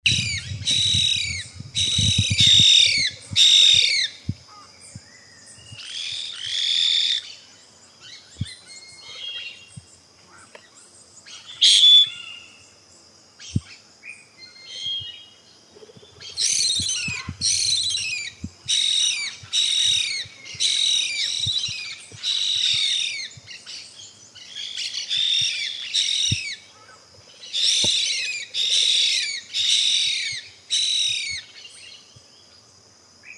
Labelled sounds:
White-bellied Parrot (Pionites leucogaster)
- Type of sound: song
- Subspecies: leucogaster
- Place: Fazenda Fartura, Santana do Araguaia, Pará, Brazil
- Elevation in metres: 200
- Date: 2022-05-29 08:00